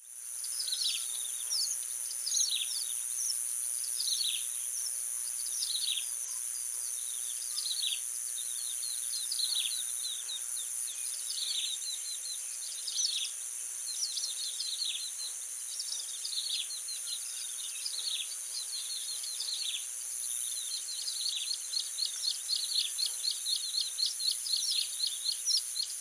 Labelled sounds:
Yellow-bellied Prinia (Prinia flaviventris)
- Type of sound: song
- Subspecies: delacouri
- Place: Nong Khamsen wetland, Vientiane Prefecture, Laos
- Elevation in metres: 170
- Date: 2021-04-02 07:20